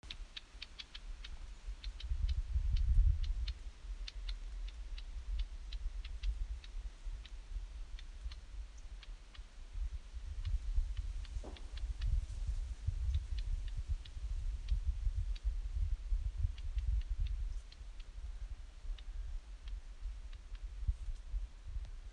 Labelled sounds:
Bluethroat (Luscinia svecica)
- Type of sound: call
- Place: Uppsala, Uppsala län, Sweden
- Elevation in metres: 20
- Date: 2020-09-20 09:30